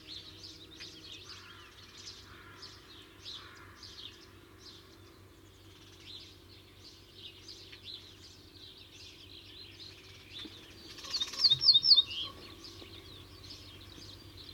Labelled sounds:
Ortolan Bunting (Emberiza hortulana)
- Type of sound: song